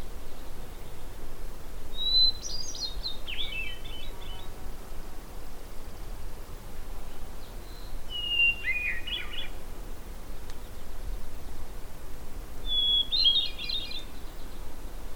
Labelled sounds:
Hermit Thrush (Catharus guttatus)
- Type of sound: song